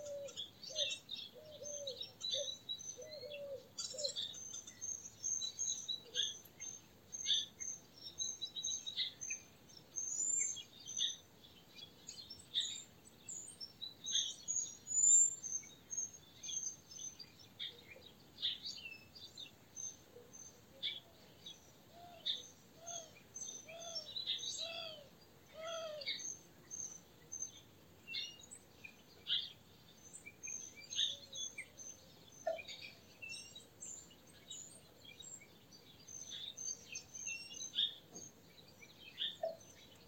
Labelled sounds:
House Sparrow (Passer domesticus)
- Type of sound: call